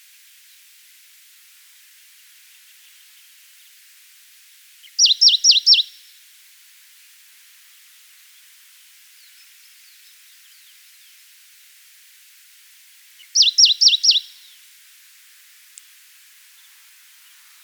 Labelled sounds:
Dusky Warbler (Phylloscopus fuscatus)
- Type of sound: song